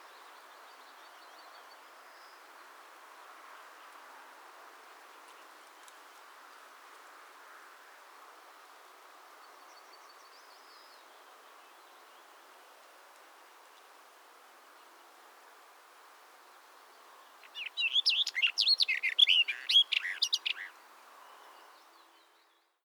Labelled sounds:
Barred Warbler (Curruca nisoria)
- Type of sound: song